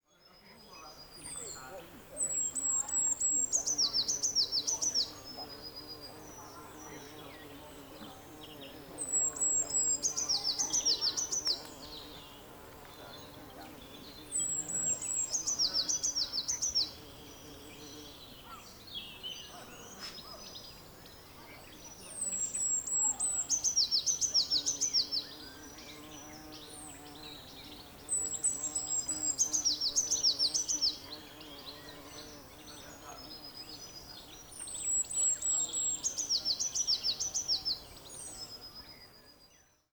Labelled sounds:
Eurasian Blue Tit (Cyanistes caeruleus)
- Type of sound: call
- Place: Great Britain (near Sully), Vale of Glamorgan, Wales, United Kingdom
- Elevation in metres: 10
- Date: 2021-03-20 10:51
- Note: Bird calling from mature trees in woodland. Recording modified to remove excess background noise